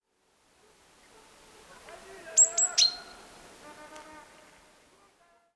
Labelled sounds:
Great Tit (Parus major)
- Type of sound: call
- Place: Saint-Vallier, Charente, Nouvelle-Aquitaine, France
- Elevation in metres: 110
- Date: 2019-12-28 11:00